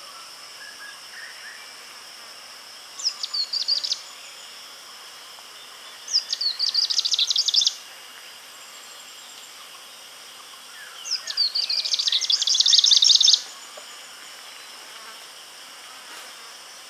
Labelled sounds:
Grey-breasted Prinia (Prinia hodgsonii)
- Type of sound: song